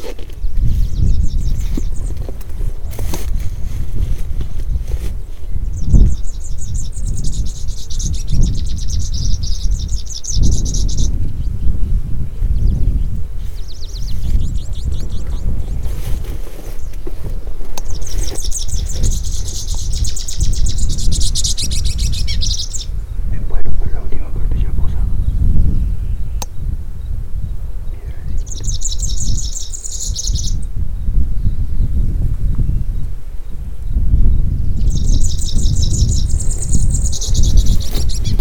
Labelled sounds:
Greater Yellow Finch (Sicalis auriventris)
- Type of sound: song